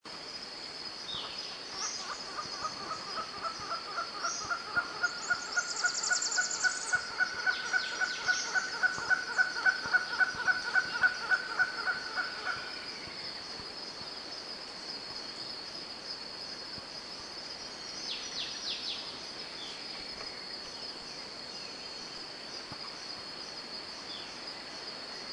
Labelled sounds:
Grey-headed Kite (Leptodon cayanensis)
- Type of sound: song
- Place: Caetité, state of Bahia - 5 Km south from Brejinho das Ametistas, Brazil
- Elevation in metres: 900
- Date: 2009-11-26